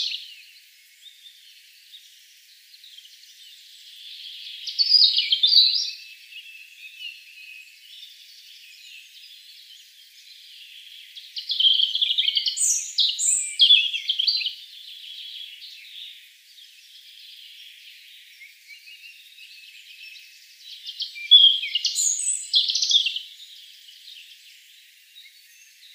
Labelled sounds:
European Robin (Erithacus rubecula)
- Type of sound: song